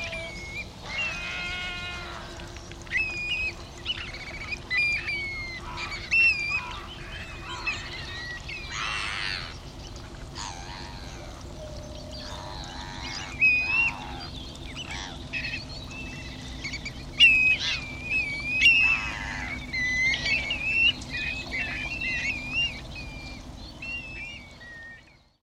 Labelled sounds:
Grey Plover (Pluvialis squatarola)